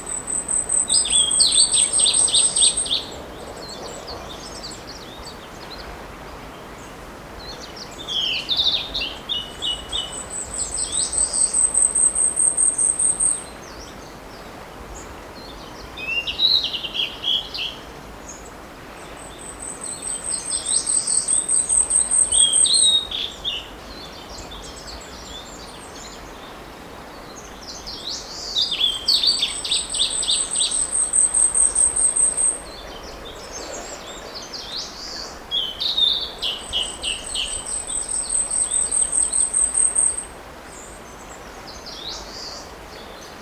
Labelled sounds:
Asian Stubtail (Urosphena squameiceps)
- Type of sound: song